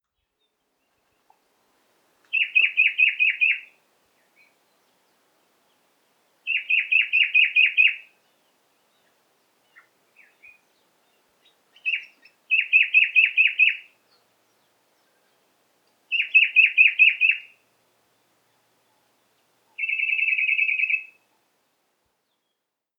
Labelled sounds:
Ashy Tit (Melaniparus cinerascens)
- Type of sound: call
- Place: Karee Kloof Private Nature Reserve, Free State, South Africa
- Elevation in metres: 1400
- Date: 2019-01-14 07:43
- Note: A pair of birds foraging, one calling. Amplification Peak -3.0dB, Noise Reduction 12dB, High Pass Filter 300Hz 12dB